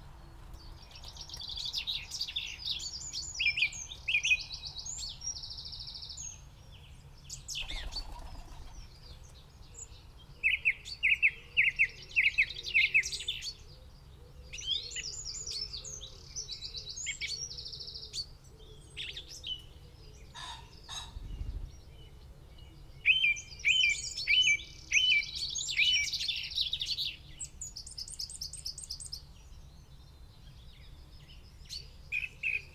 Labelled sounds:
Song Thrush (Turdus philomelos)
- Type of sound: song